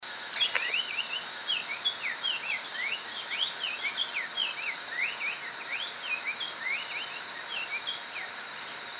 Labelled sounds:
Cinnamon Tanager (Schistochlamys ruficapillus)
- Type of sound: song
- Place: Rio Mogi-Guaçú, Pirassununga, São Paulo, Brazil
- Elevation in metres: 595
- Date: 1990-11-29 11:10
- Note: Fita K7 01-55